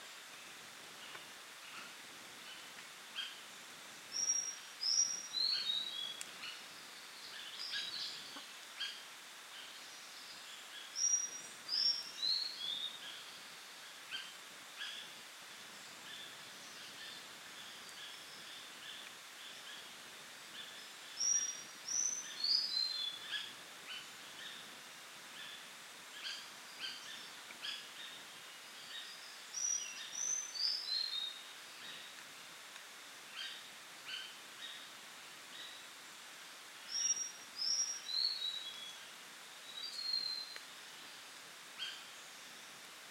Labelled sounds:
Sulawesi Fantail (Rhipidura teysmanni)